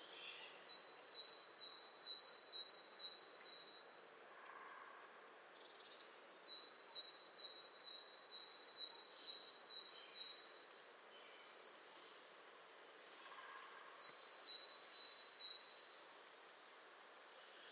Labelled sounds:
Great Tit (Parus major)
- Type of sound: song